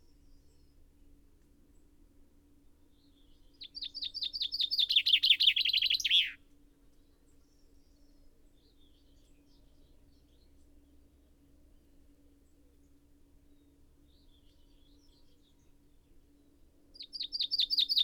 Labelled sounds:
Common Chaffinch (Fringilla coelebs)
- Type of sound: song